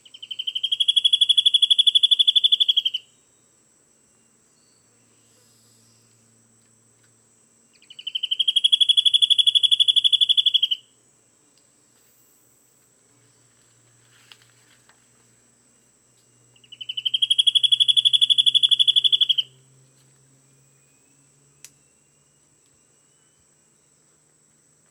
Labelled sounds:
Humaita Antbird (Myrmelastes humaythae)